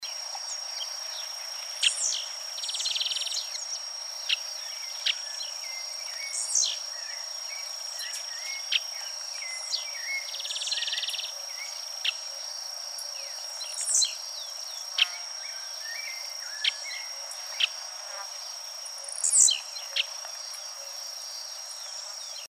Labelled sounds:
Blue-black Grassquit (Volatinia jacarina)
- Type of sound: song
- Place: Sao Jose dos Campos, state of Sao Paulo, Brazil
- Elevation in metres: 700
- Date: 2011-06-22 11:30